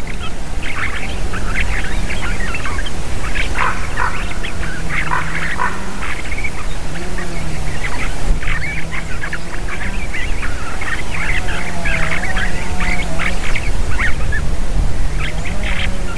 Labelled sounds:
Fieldfare (Turdus pilaris)
- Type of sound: song